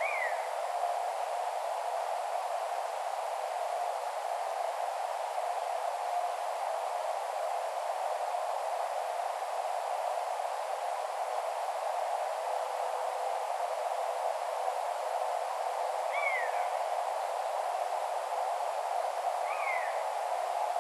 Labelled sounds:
Common Buzzard (Buteo buteo)